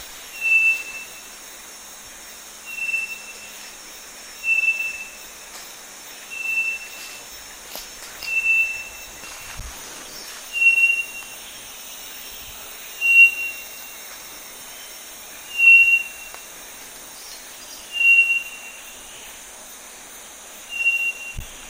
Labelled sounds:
Maroon-breasted Philentoma (Philentoma velata)
- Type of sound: call, song
- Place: Borneo Rainforest Lodge, Danum Valley, Sabah, Borneo, Malaysia
- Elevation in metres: 170
- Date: 2015-09-01 09:30